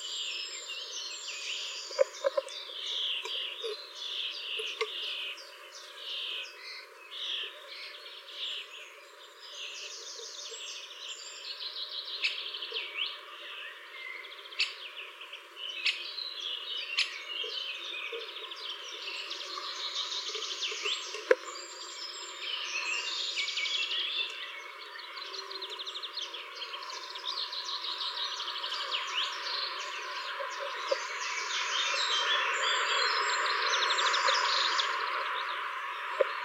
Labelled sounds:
Common Starling (Sturnus vulgaris)